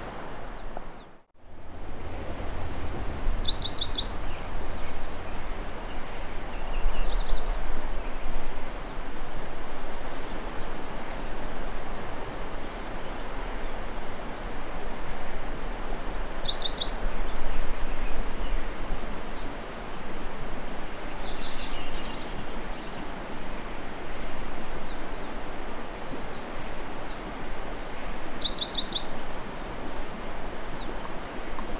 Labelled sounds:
MacGillivray's Warbler (Geothlypis tolmiei)
- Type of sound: song